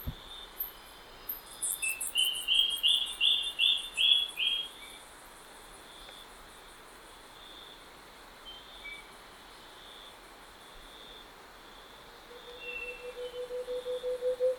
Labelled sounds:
Scaled Antpitta (Grallaria guatimalensis)
- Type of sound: call, song
- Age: adult
- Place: Florida, Departamento de Santa Cruz, Bolivia
- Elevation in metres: 1800
- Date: 2021-03-10 18:31